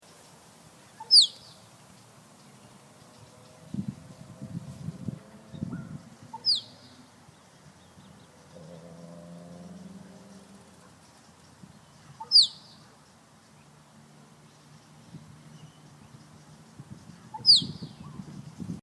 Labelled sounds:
Musk Duck (Biziura lobata)
- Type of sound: Song
- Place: Herdsman Lake, WA, Australia
- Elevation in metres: 10
- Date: 2012-02-15 18:18
- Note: Male displaying